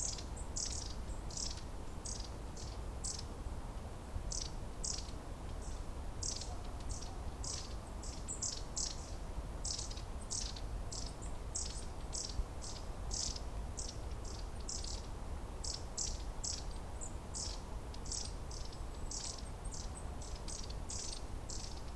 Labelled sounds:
Long-tailed Tit (Aegithalos caudatus)
- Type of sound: call